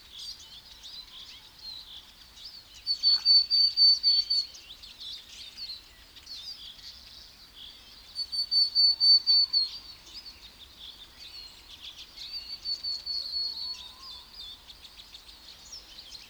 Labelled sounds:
Willow Tit (Poecile montanus)
- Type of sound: song